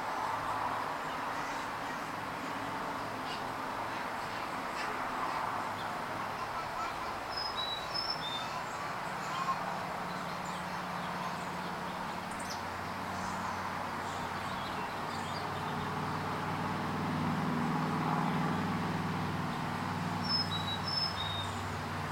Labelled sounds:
Carolina Chickadee (Poecile carolinensis)